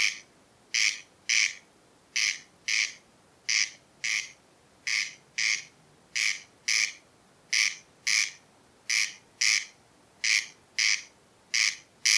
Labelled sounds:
Corn Crake (Crex crex)
- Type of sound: song